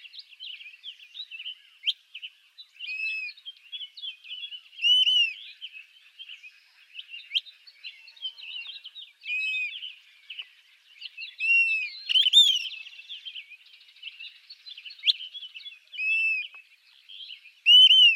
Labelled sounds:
Dusky-capped Flycatcher (Myiarchus tuberculifer)
- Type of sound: dawn song